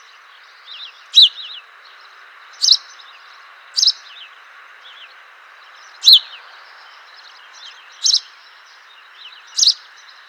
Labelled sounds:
House Sparrow (Passer domesticus)
- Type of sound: song